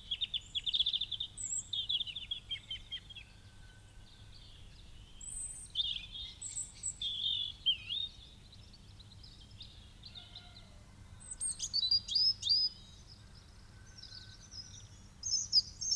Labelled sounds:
European Robin (Erithacus rubecula)